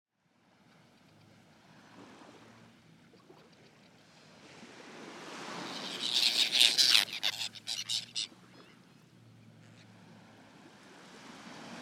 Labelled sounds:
Forster's Tern (Sterna forsteri)
- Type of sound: flight call
- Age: adult
- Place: Anna Maria, Manatee County, Florida, United States
- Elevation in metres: 0
- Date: 2017-02-06 10:00